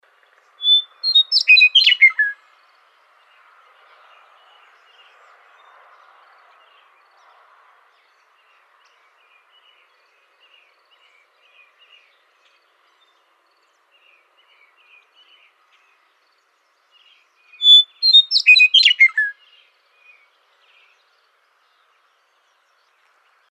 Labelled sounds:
Western Meadowlark (Sturnella neglecta)
- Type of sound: song
- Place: Crow Valley Campground, Pawnee Grasslands, CO, United States
- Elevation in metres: 1500
- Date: 2014-06-04 05:31
- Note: singing from the top of a tall, bare tree